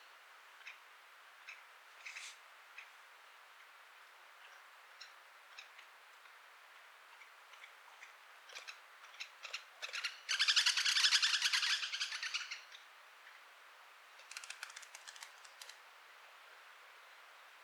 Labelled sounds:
White-backed Woodpecker (Dendrocopos leucotos)
- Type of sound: call, flight call
- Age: adult
- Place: Bieszczady Mts., Podkarpackie Voivodeship, Poland
- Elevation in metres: 850
- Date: 2020-03-10 17:20
- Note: 2 ex. chase each other (0:10 - very close)